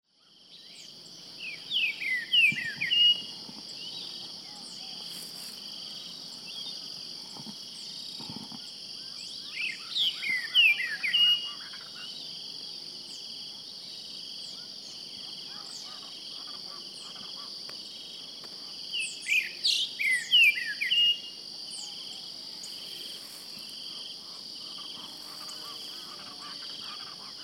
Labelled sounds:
Streaked Saltator (Saltator striatipectus)
- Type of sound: song
- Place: Zumba, Zamora Chinchipe, Ecuador
- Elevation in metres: 1800
- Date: 2016-02-16 07:30